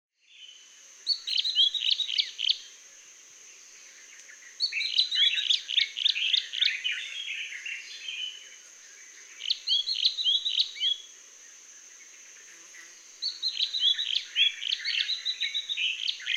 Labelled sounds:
Buff-throated Apalis (Apalis rufogularis)
- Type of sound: song
- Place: Mad Man's crossing, Jimbe drainage, North-western province, Zambia
- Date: 2019-09-23 06:00